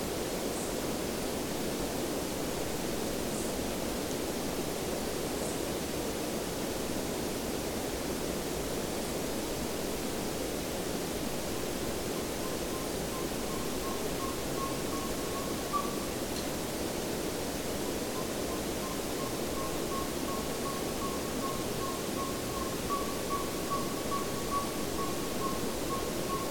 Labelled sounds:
Northern Saw-whet Owl (Aegolius acadicus)